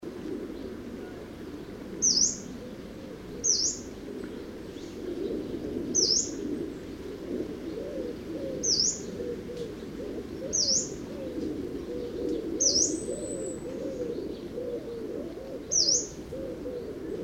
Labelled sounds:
Yellow-browed Warbler (Phylloscopus inornatus)
- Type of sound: call
- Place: Højerup, Stevns, Sjælland, Denmark
- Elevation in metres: 30
- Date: 2013-09-20 14:00